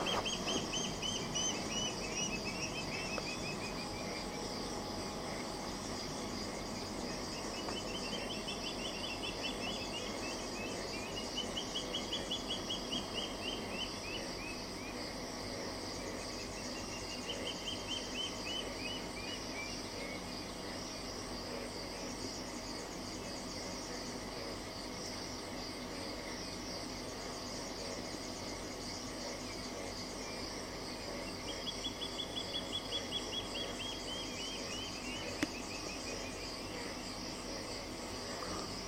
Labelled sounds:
Senegal Thick-knee (Burhinus senegalensis)
- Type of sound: call, flight call
- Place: Mole National Park, Ghana
- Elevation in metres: 460
- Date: 2017-04-10 05:30
- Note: The dawn calls of the Senegal Thick-knees from Mole Lodge waterhole